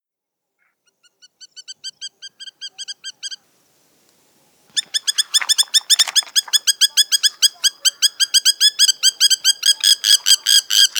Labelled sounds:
Spur-winged Lapwing (Vanellus spinosus)
- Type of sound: call
- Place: Nhacra, Oio, Guinea-Bissau
- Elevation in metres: 10
- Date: 2020-01-11 09:42